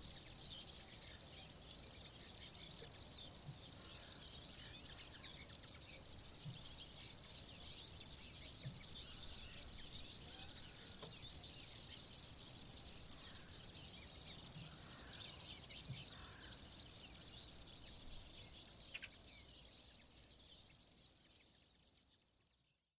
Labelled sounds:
European Serin (Serinus serinus)
- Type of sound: call